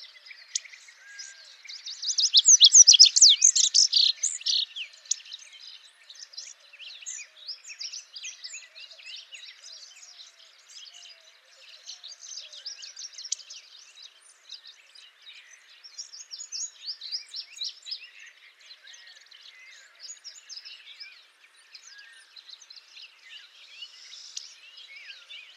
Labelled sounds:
Lazuli Bunting (Passerina amoena)